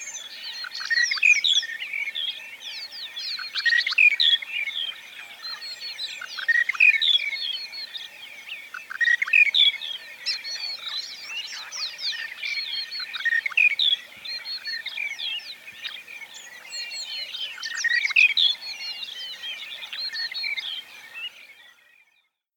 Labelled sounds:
Monotonous Lark (Mirafra passerina)
- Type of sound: song